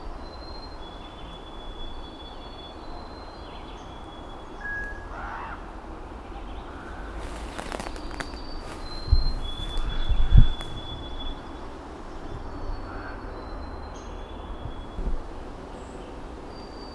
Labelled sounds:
White-throated Sparrow (Zonotrichia albicollis)
- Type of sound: song